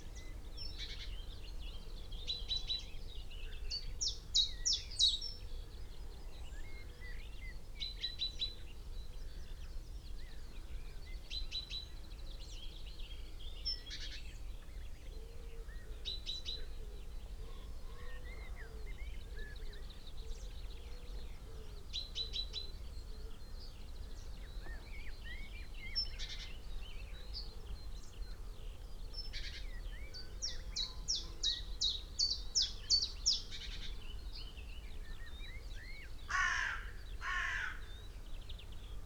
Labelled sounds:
Common Chiffchaff (Phylloscopus collybita)
- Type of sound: song